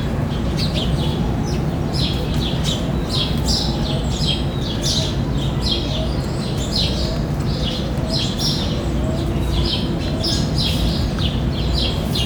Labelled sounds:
House Sparrow (Passer domesticus)
- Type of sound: call